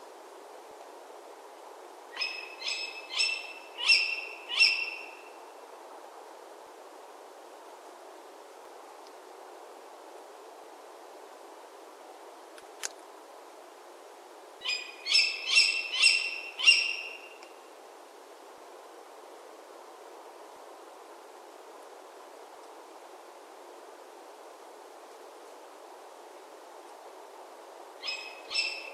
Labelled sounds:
Tawny Owl (Strix aluco)
- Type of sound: call